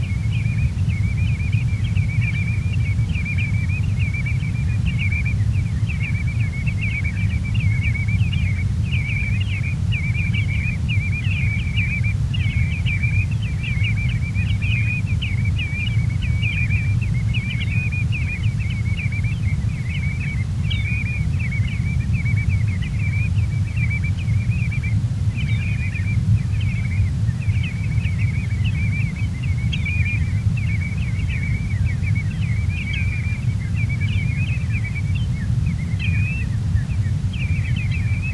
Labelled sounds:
Common Redshank (Tringa totanus)
- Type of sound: nocturnal flight call